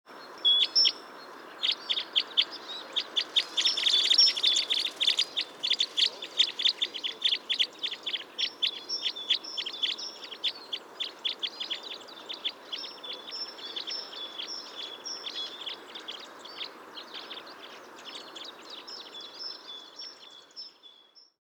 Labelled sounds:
Red Crossbill (Loxia curvirostra)
- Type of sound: flight call
- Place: Källedalen, Fröstorp, Tibro, Västergötland, Sweden
- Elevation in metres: 140
- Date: 2014-03-22 14:10